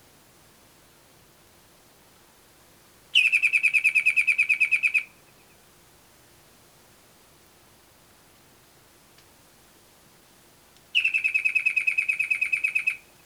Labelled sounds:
Equatorial Antpitta (Grallaria saturata)
- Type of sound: alarm call